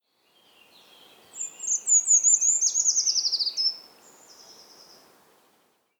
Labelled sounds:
Eurasian Treecreeper (Certhia familiaris)
- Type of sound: song
- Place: Sénaillac-Latronquière, Lot, Occitanie, France
- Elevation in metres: 700
- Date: 2019-06-09 19:20